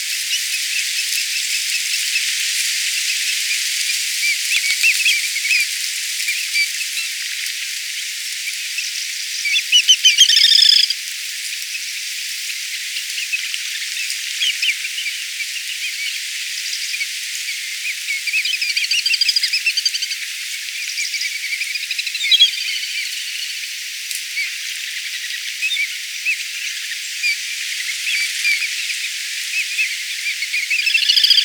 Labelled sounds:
Little Grebe (Tachybaptus ruficollis)
- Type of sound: call
- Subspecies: capensis
- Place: Makangale Pond and marshes area, Micheweni, Pemba North Region, Tanzania
- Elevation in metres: 7
- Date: 2021-01-13 09:50